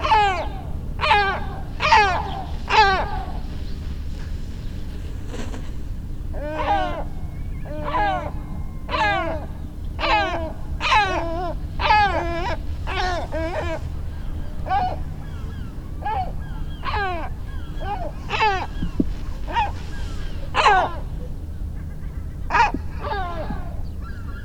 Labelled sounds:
Great Black-backed Gull (Larus marinus)
- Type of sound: call